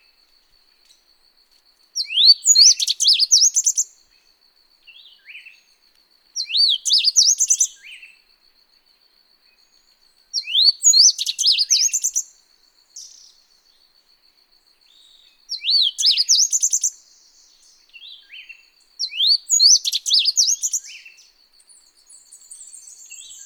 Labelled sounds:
Tricolored Brushfinch (Atlapetes tricolor)
- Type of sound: song